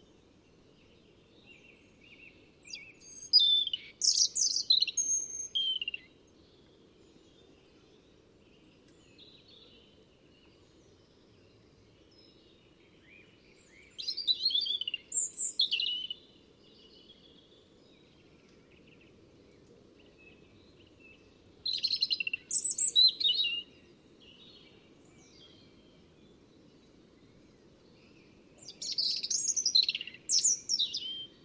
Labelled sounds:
European Robin (Erithacus rubecula)
- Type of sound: song